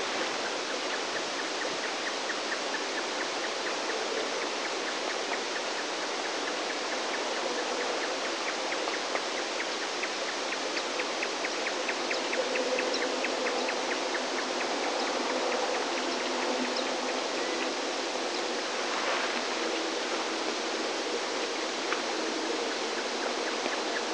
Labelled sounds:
Marsh Tapaculo (Scytalopus iraiensis)
- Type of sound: song